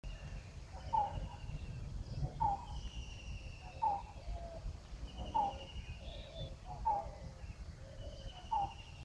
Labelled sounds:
Lineated Barbet (Psilopogon lineatus)
- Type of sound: call
- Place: Jankholi, Chitwan, Nepal
- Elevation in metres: 200
- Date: 2017-04-04 06:22
- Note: This is a cut from XC362858